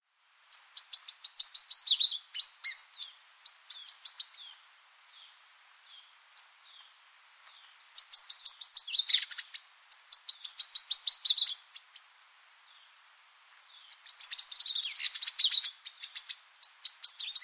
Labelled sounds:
Ashy Flycatcher (Muscicapa caerulescens)
- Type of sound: song
- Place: Port Alfred, Western District, Eastern Cape, South Africa
- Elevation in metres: 0
- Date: 2018-05-31 17:16
- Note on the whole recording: Two birds calling just before dusk in a forest clearing